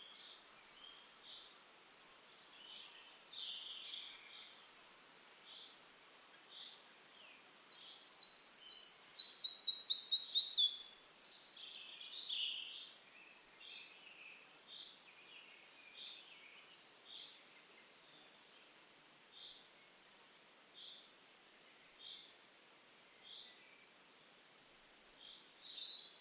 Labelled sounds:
Red-breasted Flycatcher (Ficedula parva)
- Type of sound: song